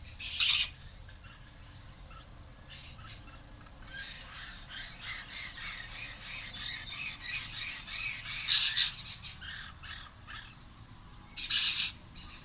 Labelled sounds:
Lesser Kestrel (Falco naumanni)